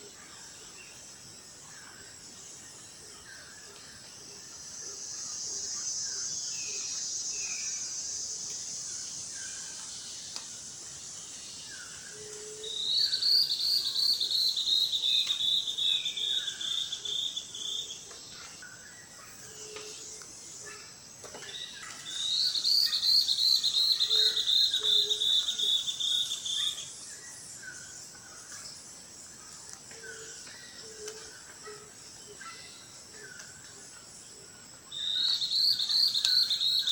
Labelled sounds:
Spotted Antbird (Hylophylax naevioides)
- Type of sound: song